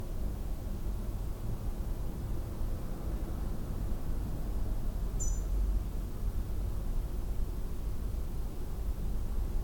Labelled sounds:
European Robin (Erithacus rubecula)
- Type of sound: flight call, nocturnal flight call
- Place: Kortrijk, West-Vlaanderen, Vlaanderen, Belgium
- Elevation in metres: 20
- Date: 2019-08-22 01:50